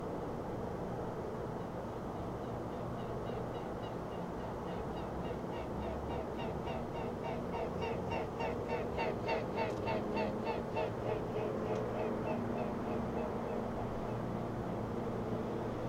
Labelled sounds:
Mute Swan (Cygnus olor)
- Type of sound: nocturnal flight call
- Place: Ireland (near Cork), Cork City, County Cork, Ireland
- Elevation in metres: 30
- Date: 2021-02-21 00:00
- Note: wing beats nocturnal, ls-p1 dodotronic